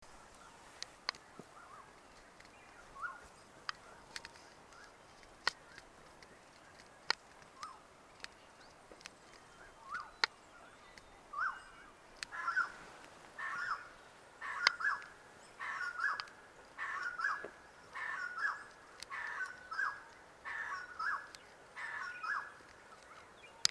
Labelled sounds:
Buffy-crowned Wood Partridge (Dendrortyx leucophrys)
- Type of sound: song
- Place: Chelemha Private Reserve, Alta Verapaz, Guatemala
- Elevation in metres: 2100
- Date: 2015-03-18 07:40